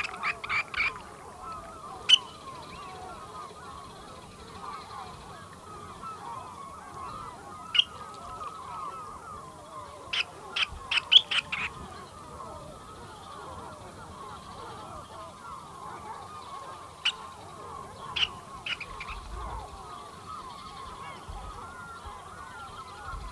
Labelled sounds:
Purple Sandpiper (Calidris maritima)
- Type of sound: call